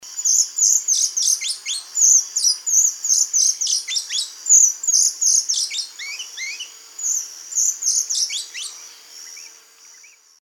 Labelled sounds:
Cinnamon-throated Hermit (Phaethornis nattereri)
- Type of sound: song
- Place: Rio Araguaia. Caseara, Brazil
- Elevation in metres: 170
- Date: 2002-01-26 07:34
- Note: Edge of flooded forest beside the Rio Araguaia. Perched low down inside the vegetation near the water. This taxon is probably a good species: Phaethornis maranhaoensis